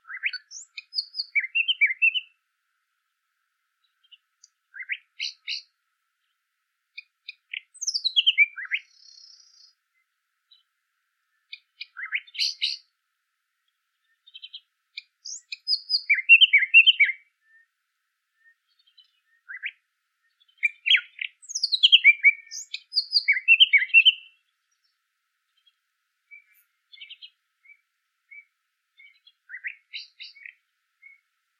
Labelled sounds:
White-throated Robin-Chat (Cossypha humeralis)
- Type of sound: song
- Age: adult
- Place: City of Matlosana, Southern DC, North West, South Africa
- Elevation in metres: 1400
- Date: 2020-09-22 16:00
- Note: Calling from extensive stand of thorn trees